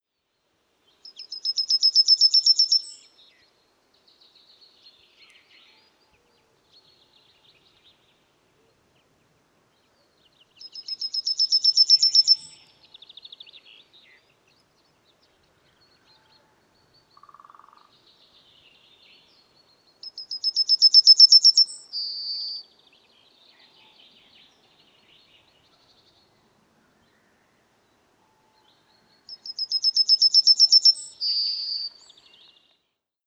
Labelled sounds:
Yellowhammer (Emberiza citrinella)
- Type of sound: song
- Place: Stöcke, Umeå, Västerbottens län, Sweden
- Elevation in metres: 40
- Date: 2022-04-16 06:30